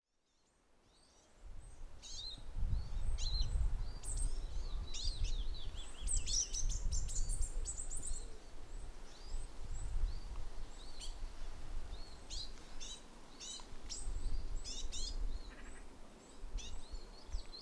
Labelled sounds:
Coal Tit (Periparus ater)
- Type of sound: call, song
- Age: adult
- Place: Ards Forest Park & Friary, Ireland
- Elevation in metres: 80
- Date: 2021-07-07 07:30
- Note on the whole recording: At least two birds, feeding in trees over road; some calling and then burst of singing from 0:31 onwards. Also Willow Warbler and Magpie, and probably Blue Tit (calling at very end)